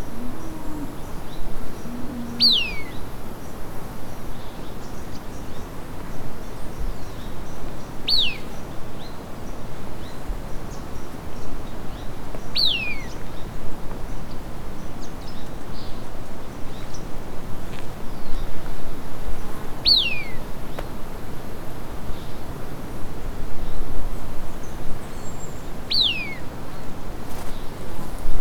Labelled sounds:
Mountain Elaenia (Elaenia frantzii)
- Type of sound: song